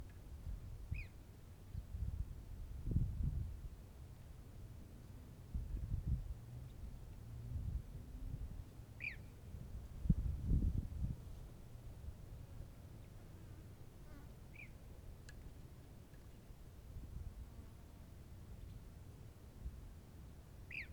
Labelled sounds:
Blue-cheeked Bee-eater (Merops persicus)
- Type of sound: call
- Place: Al Hufuf and Al Mubarraz, Al-Ahsa, Eastern Province, Saudi Arabia
- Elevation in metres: 130
- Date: 2021-08-27 07:00